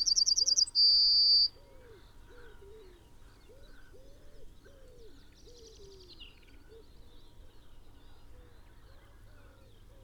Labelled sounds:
Yellowhammer (Emberiza citrinella)
- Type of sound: song